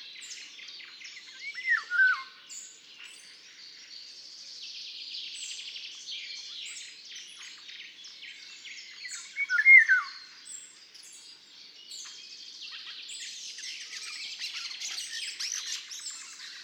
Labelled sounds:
Eurasian Golden Oriole (Oriolus oriolus)
- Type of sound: song